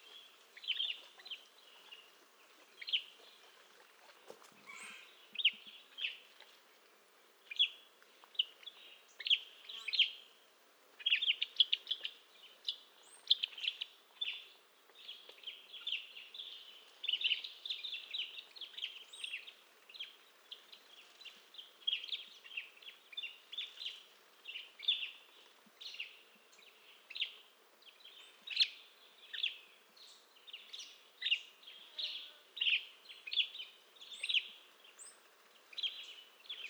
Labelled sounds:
Grey Silky-flycatcher (Ptiliogonys cinereus)
- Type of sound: call